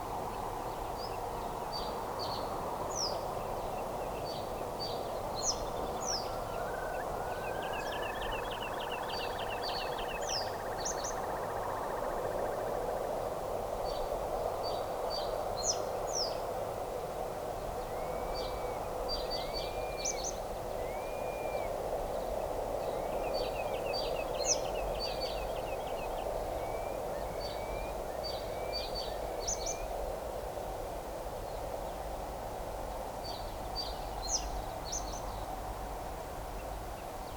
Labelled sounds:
Common Reed Bunting (Emberiza schoeniclus)
- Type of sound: song